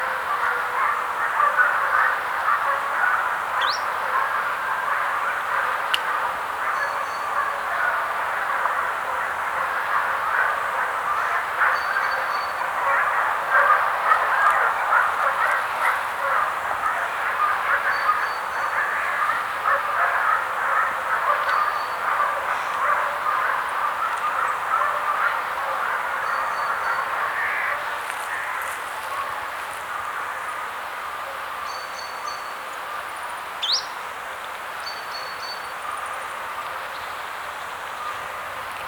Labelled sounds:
Hume's Leaf Warbler (Phylloscopus humei)
- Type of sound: call
- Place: De Uithof, Den Haag, Zuid-Holland, Netherlands
- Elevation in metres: 0
- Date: 1996-01-02
- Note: Low-frequency filtered